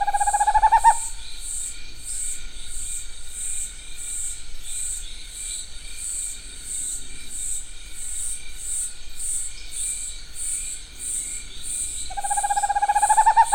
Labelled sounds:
Tropical Screech Owl (Megascops choliba)
- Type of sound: song